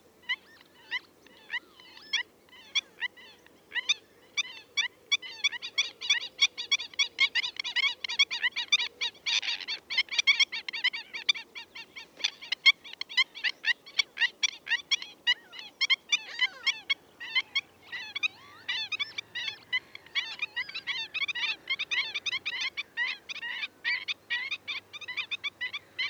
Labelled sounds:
Black-winged Stilt (Himantopus himantopus)
- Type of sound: call